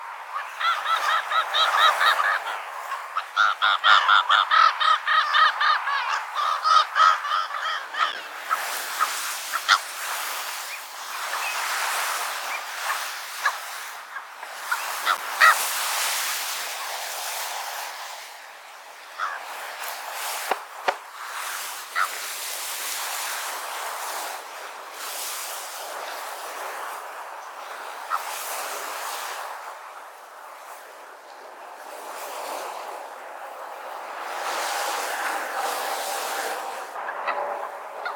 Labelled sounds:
Slender-billed Gull (Chroicocephalus genei)
- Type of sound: call
- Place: Hyères, Var, Provence-Alpes-Côte d'Azur, France
- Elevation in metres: 0
- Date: 2017-04-28 09:00